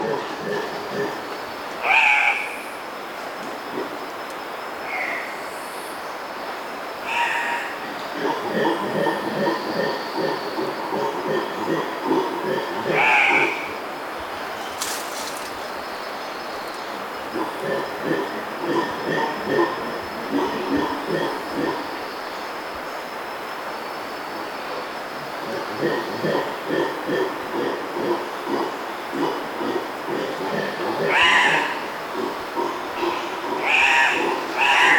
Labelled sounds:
Andean Cock-of-the-rock (Rupicola peruvianus)
- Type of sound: song, lek
- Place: Alto Bonito, Cañón del río Barbas, Vereda Cruces, Filandia, Quindío, Colombia
- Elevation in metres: 1850
- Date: 2009-03-14 17:35